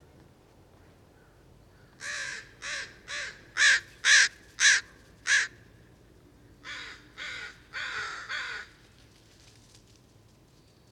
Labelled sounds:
American Crow (Corvus brachyrhynchos)
- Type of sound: flight call
- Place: Porpoise Bay (near Sechelt), Sunshine Coast Regional District, British Columbia, Canada
- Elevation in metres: 30
- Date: 2000-07-18 05:30